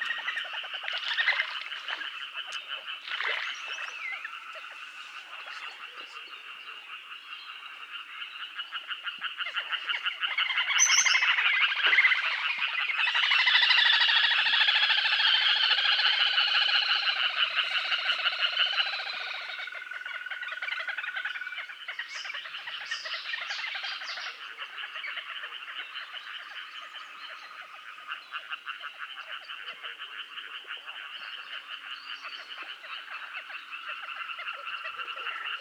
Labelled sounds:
Little Grebe (Tachybaptus ruficollis)